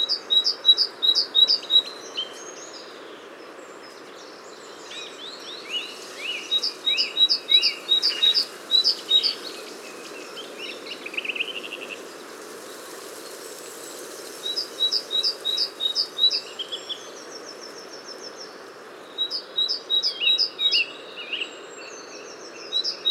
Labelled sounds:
Great Tit (Parus major)
- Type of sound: song